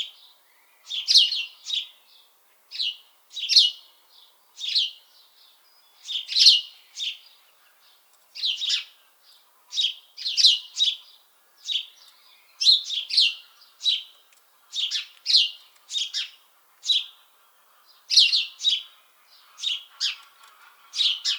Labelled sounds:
House Sparrow (Passer domesticus)
- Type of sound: song